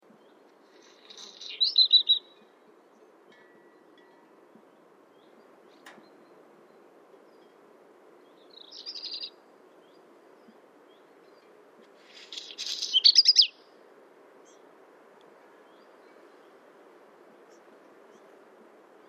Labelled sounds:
Black Redstart (Phoenicurus ochruros)
- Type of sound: song
- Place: Coll de Pal, Bagà, Catalunya, Spain
- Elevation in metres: 1930
- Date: 2012-07-08 16:03